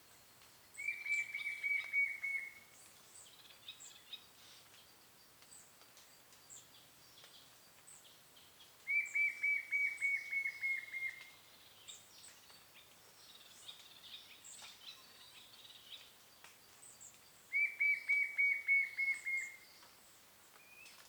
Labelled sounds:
White-shouldered Fire-eye (Pyriglena leucoptera)